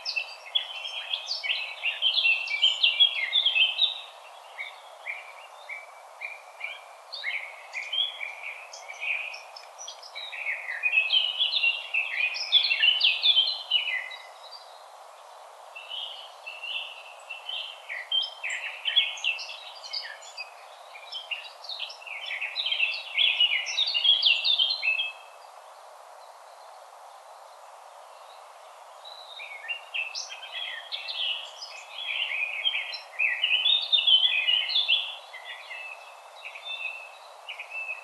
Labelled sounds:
Eurasian Blackcap (Sylvia atricapilla)
- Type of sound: song